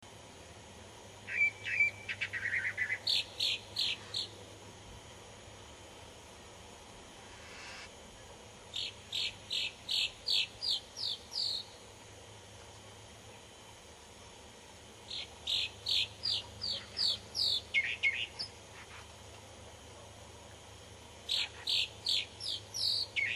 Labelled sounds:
Chalk-browed Mockingbird (Mimus saturninus)
- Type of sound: song
- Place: Villa Serrana, Lavalleja, Uruguay
- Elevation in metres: 00
- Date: 2006-09-16 9:30
- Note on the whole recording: It seems to be imitating a swallow